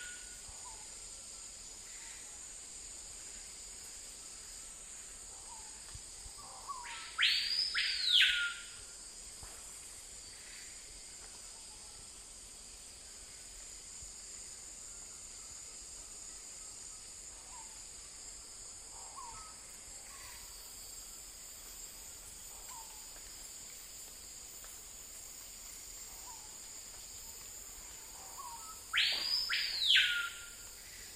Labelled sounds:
Screaming Piha (Lipaugus vociferans)
- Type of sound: song